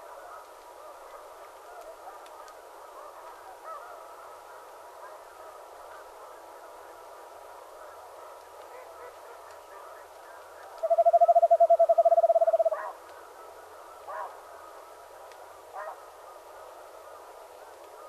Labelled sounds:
Eastern Screech Owl (Megascops asio)
- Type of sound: song